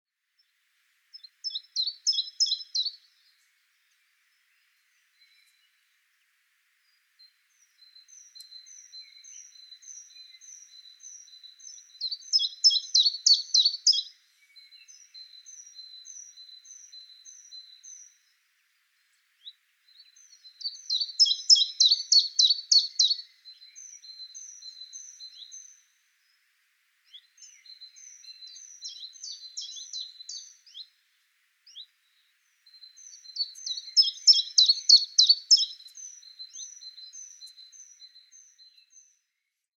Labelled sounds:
Common Chiffchaff (Phylloscopus collybita)
- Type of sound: call, song
- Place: Bergraafplaats Persijnhof, Wassenaar, ZH, Netherlands
- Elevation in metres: 2
- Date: 2014-04-04 10:25